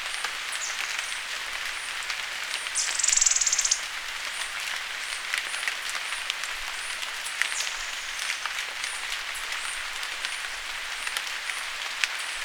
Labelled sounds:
Cinnamon Flycatcher (Pyrrhomyias cinnamomeus)
- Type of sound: song
- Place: Old road to Mindo, Pichincha, Ecuador
- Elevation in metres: 2200
- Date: 2023-11-13 17:30